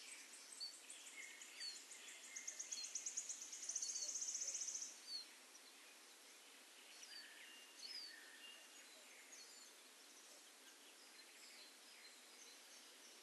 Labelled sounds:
Greater Spotted Eagle (Clanga clanga)
- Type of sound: call